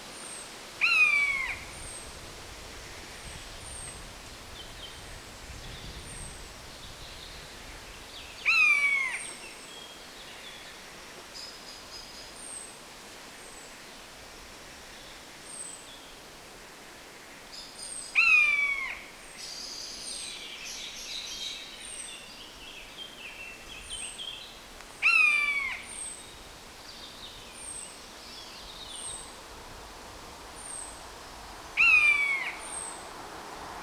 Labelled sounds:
Common Buzzard (Buteo buteo)
- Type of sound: call